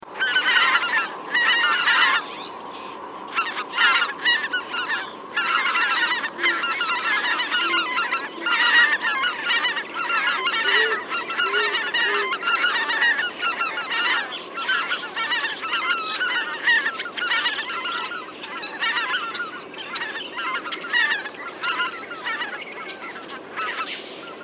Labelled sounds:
Greater White-fronted Goose (Anser albifrons)
- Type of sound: flight call
- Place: Gray Lodge Wildlife Area, Butte County, California, United States
- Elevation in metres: 20
- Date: 2015-10-15 07:16
- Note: small group flying overhead approx 20 m